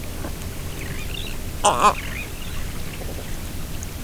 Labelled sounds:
Reddish Egret (Egretta rufescens)
- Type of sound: call
- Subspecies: dickeyi
- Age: adult
- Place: Topolobampo, Ahome, Sinaloa, Mexico
- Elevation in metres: 40
- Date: 2020-07-03 07:00